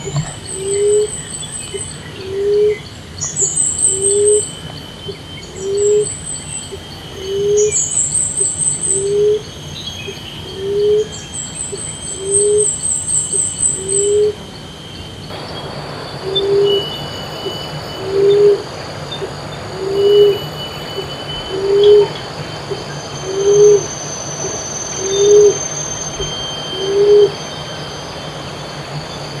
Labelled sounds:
Common Emerald Dove (Chalcophaps indica)
- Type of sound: song
- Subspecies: indica
- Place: Kinta (near Tanjung Rambutan), Negeri Perak, Malaysia
- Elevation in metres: 150
- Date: 2019-02-28 08:30
- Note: I heard a number of Emerald Doves calling out from 7.30 to 9.15 am. There were 5 birds in total, spread over an area of 60-70 meters squared (measured using Google maps). I have occasionally heard these sort of calls in the forest, but usually ignored them as they are very low pitch and hard to pinpoint; even the forest insect noise can drown them out. Despite the low frequency of calls they can carry far in the forest but you have to listen intently to make them out. Since I acquired the Rode VideoMic Pro Plus shotgun microphone, recording them has become a bit more possible. I must add that processing the call recordings is tough; especially to produce a viable sonogram as there is lots of noise interference from insects and other birds far away. Calls are mournful in nature. Each call has two components – an initial ‘click’ or ‘tick’ followed by a longer mournful ‘wooing’ noise. Craig Robson (Field Guide to Birds of SE Asia 2002) describes them best and says this is the birds ‘song’ – “a deep soft tit-whoooo or tik-whooOO; the short clicking introductory note barely audible, repeated at one second intervals up to 25 times”. The full ‘song’ - initial click and wooing noise’ last 1 second with 0.5 second for the wooing section. Spacing between calls is 0.6 seconds. One bird I heard had no initial click calls. Calls were repeated between 8-20 times (recordings: 8, 10, 9, 12, 17, 20, 8 times). The wooing section of the call has a crescendo-decrescendo sonogram and waveform structure. Three of the birds were together in the same immediate area and the calls of two birds overlapped but were not responsive (calling at the same time). Hence I wondered if these were courtship calls?